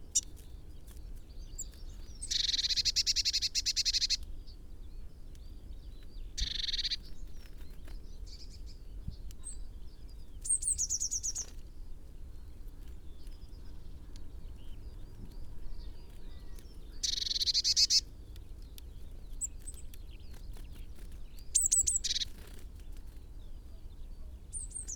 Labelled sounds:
Eurasian Blue Tit (Cyanistes caeruleus)
- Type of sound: call